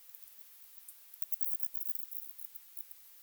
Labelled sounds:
Common Pipistrelle (Pipistrellus pipistrellus)
- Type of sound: social call
- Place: Gemeinde Schlins (near Schlins), Feldkirch, Vorarlberg, Austria
- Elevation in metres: 500
- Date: 2008-06-22 21:15